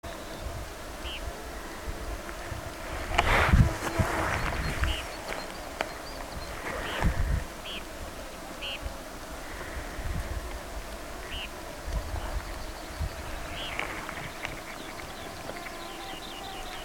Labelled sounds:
Brown Shrike (Lanius cristatus)
- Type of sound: call
- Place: Khonuu, Momskiy Natsional'nyy Ulus, Respublika Sakha (Yakutiya), Russian Federation
- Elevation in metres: 190
- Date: 2021-06-05 09:00